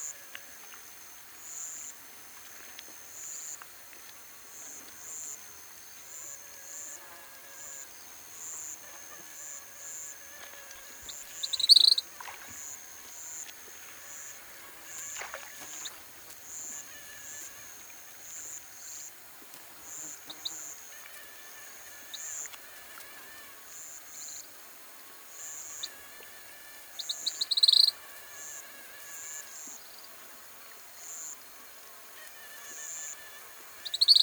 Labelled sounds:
Grey Kingbird (Tyrannus dominicensis)
- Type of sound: call